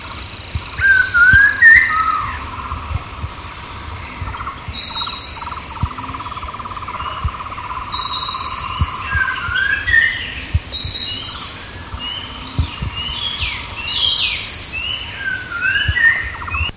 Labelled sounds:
Large Wren-Babbler (Turdinus macrodactylus)
- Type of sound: song
- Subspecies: lepidopleura
- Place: Licin, Banyuwangi, Jawa Timur, Indonesia
- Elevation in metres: 900
- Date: 1990-06-28 06:24